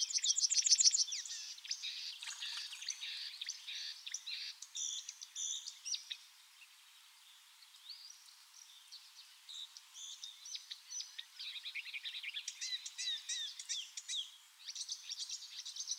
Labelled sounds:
Yellowhammer (Emberiza citrinella)
- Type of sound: call